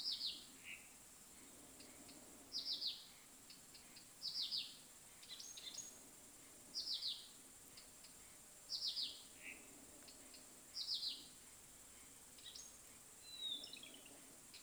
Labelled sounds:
Blyth's Reed Warbler (Acrocephalus dumetorum)
- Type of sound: song